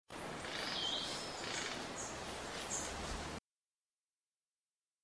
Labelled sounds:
Dusky Piha (Lipaugus fuscocinereus)
- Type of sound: song
- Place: Guacamayos Ridge, Napo, Ecuador
- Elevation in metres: 2000
- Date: 2007-08-11 11:00
- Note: Sang about once every 3-4 minutes